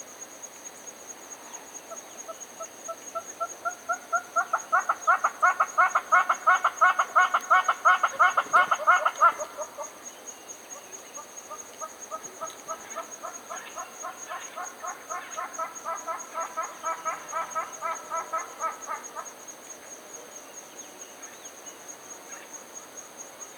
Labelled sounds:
Tanzanian Red-billed Hornbill (Tockus ruahae)
- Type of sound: song